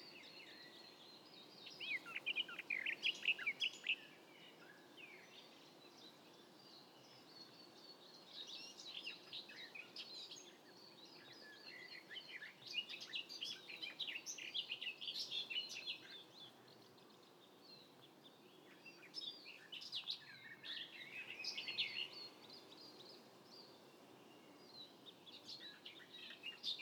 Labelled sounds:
Garden Warbler (Sylvia borin)